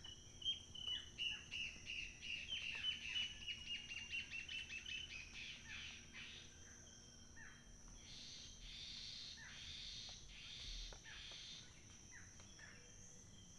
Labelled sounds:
Yellow-browed Antbird (Hypocnemis hypoxantha)
- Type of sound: chur calls and song (duets)